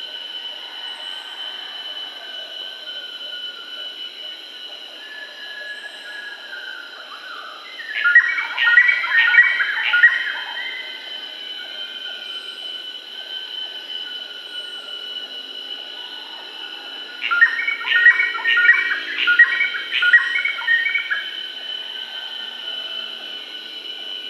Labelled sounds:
Greater Racket-tailed Drongo (Dicrurus paradiseus)
- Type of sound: song